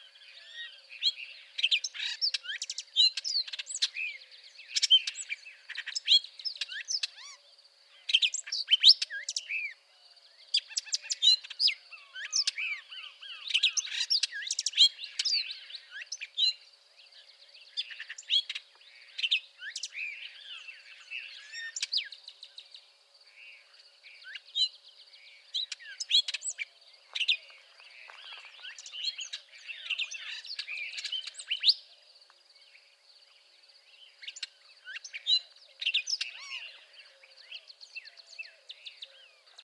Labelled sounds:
Hooded Oriole (Icterus cucullatus)